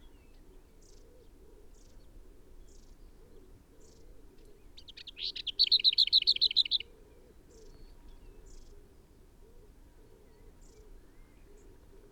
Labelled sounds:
Lesser Whitethroat (Curruca curruca)
- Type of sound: song